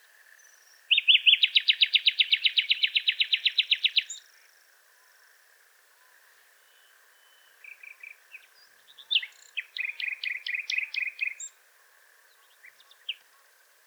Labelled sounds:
Common Nightingale (Luscinia megarhynchos)
- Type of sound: song